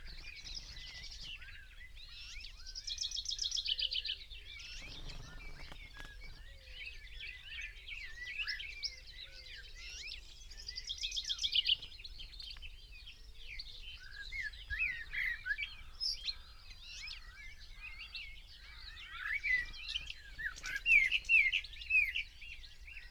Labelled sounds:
European Goldfinch (Carduelis carduelis)
- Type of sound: song